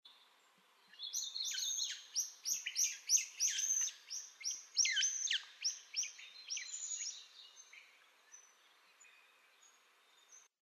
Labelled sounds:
Sulphur-bellied Flycatcher (Myiodynastes luteiventris)
- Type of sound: flight call
- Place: Cave Creek Canyon, Main Fork, Chiricahua Mountains, Cochise County, Arizona, United States
- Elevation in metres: 1500
- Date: 2015-06-19 05:17
- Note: calls given in flight; Individual/Pair No 2 recorded today